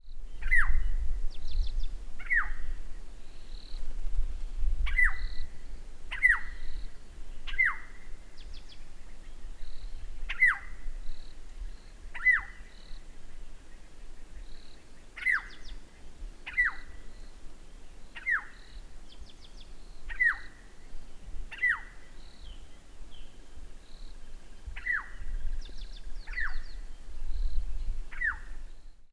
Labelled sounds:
Black-headed Oriole (Oriolus larvatus)
- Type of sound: song
- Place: Mpala Safari Lodge, South Africa
- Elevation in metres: 360
- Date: 2018-11-12 06:41